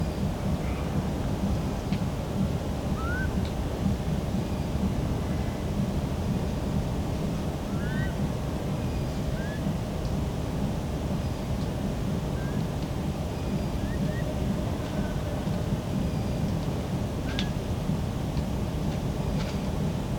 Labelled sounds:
Eurasian Curlew (Numenius arquata)
- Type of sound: nocturnal flight call
- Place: Les Molières, Essonne, Île-de-France, France
- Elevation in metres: 170
- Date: 2021-06-19 03:00